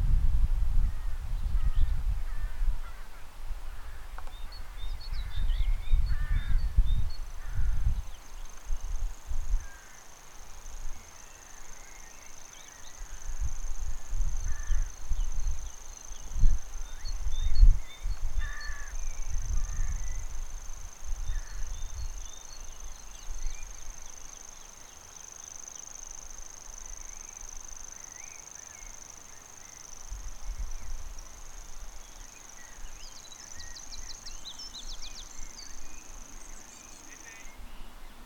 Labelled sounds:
Common Grasshopper Warbler (Locustella naevia)
- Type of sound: song